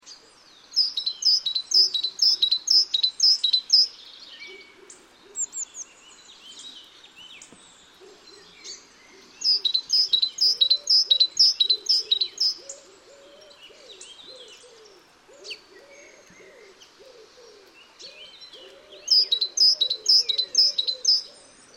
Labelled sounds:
Great Tit (Parus major)
- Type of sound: song
- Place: Abrera, El Baix Llobregat, Catalunya, Spain
- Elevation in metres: 100
- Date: 2021-03-07 09:00